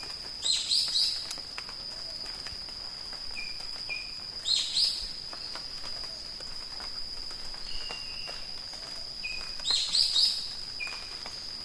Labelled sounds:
Brown-eared Bulbul (Hypsipetes amaurotis)
- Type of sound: call